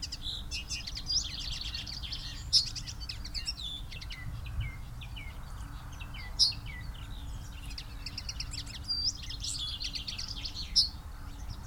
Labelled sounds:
Yellowhammer (Emberiza citrinella)
- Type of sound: call